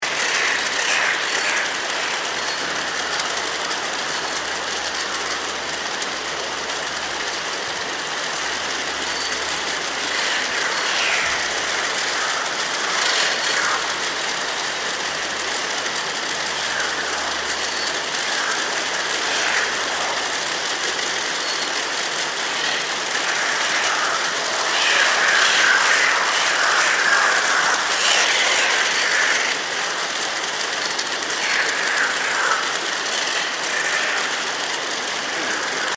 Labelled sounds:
Oilbird (Steatornis caripensis)
- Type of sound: call
- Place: PN Cueva de los Guacharos, Monagas, Venezuela
- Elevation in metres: 1400
- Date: 2009-03-15
- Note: complete noise made by loads of birds just before flying out